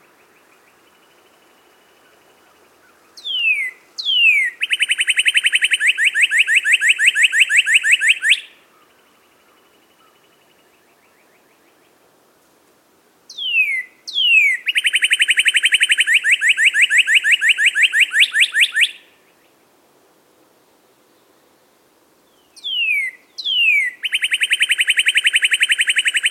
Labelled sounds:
Northern Cardinal (Cardinalis cardinalis)
- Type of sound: song